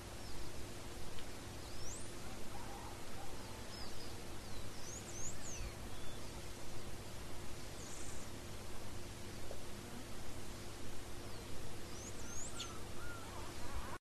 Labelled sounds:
Grey-winged Inca Finch (Incaspiza ortizi)
- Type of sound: song